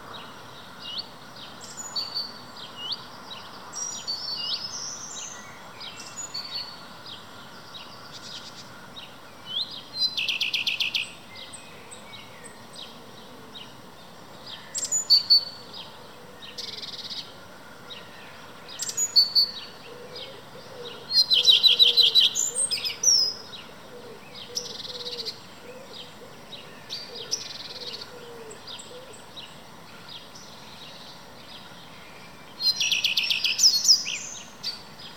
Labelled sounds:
Common Redstart (Phoenicurus phoenicurus)
- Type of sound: song